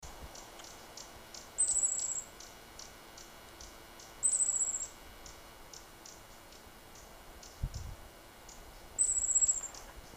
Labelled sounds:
Black-throated Bushtit (Aegithalos concinnus)
- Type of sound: call
- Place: Dasyeushan Forest Reserve, Taiwan
- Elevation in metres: 2600
- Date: 2009-04-25 10:00